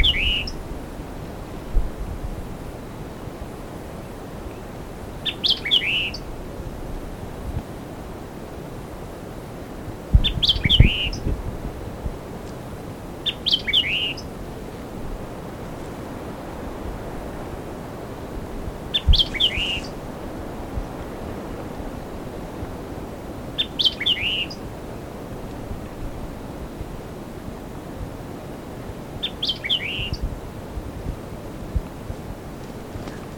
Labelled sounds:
White-eyed Vireo (Vireo griseus)
- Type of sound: song